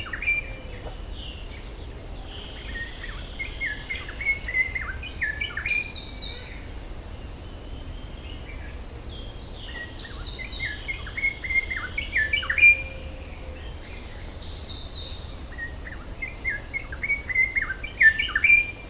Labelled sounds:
White-browed Robin-Chat (Cossypha heuglini)
- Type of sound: song